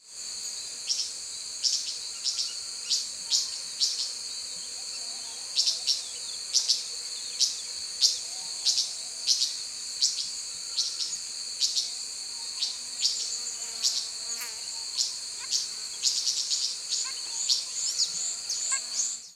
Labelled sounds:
Tawny Grassbird (Cincloramphus timoriensis)
- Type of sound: call
- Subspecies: alisteri
- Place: Julatten, Mareeba Shire, Queensland, Australia
- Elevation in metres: 400
- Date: 2020-01-14 17:00